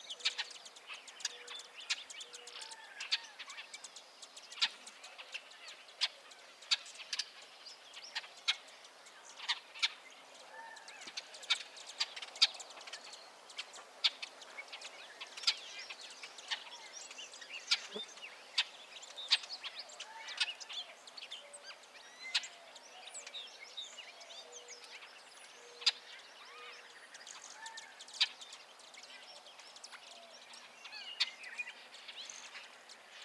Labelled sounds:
Scott's Oriole (Icterus parisorum)